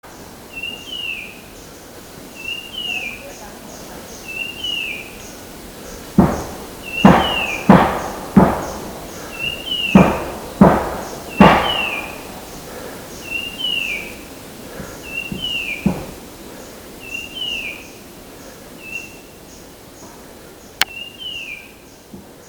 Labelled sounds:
Puff-throated Babbler (Pellorneum ruficeps)
- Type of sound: call
- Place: Putao, Kachin, Myanmar
- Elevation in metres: 950
- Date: 2014-11-27 08:00